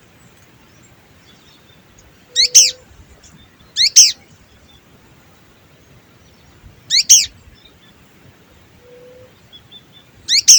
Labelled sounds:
Pale-breasted Spinetail (Synallaxis albescens)